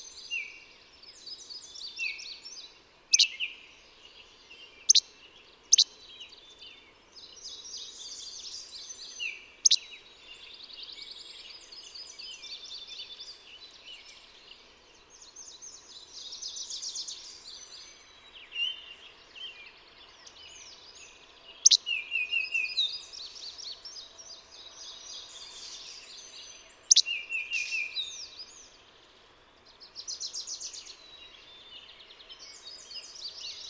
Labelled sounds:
Least Flycatcher (Empidonax minimus)
- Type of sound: song